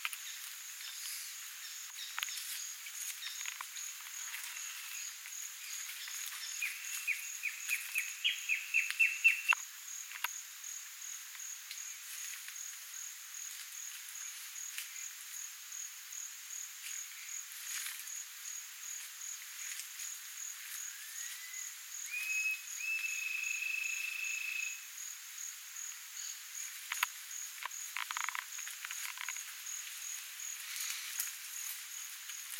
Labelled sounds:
Yellow-billed Jacamar (Galbula albirostris)
- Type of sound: song